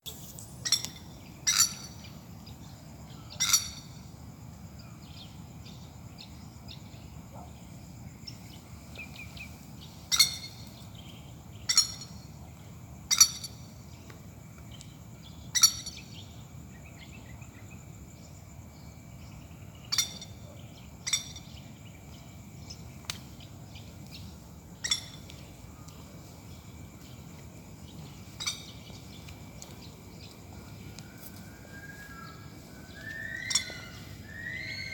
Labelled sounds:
Masked Lapwing (Vanellus miles)
- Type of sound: alarm call
- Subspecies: miles
- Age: adult
- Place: Charles Darwin University, Darwin Municipality, Northern Territory, Australia
- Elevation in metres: 10
- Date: 2021-04-24 05:08
- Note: higher pitched than typical call; appears to be a warning call to associates that there is danger (i.e. the recordist) nearby